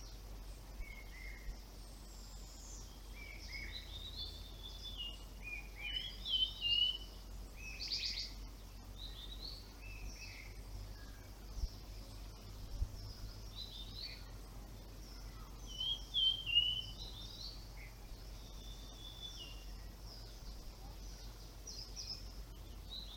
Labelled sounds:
Rusty-fronted Barwing (Actinodura egertoni)
- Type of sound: call